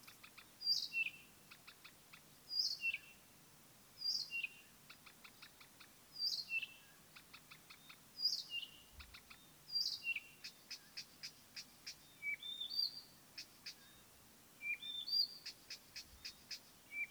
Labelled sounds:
Blyth's Reed Warbler (Acrocephalus dumetorum)
- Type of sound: song